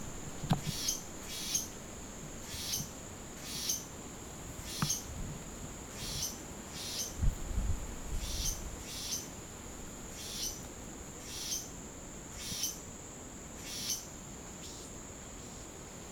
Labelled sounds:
Melanesian Flycatcher (Myiagra caledonica)
- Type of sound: call
- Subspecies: melanura
- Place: Forest between Cook's Bay and Port Narvin, Vanuatu
- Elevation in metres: 180
- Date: 2020-12-14 17:29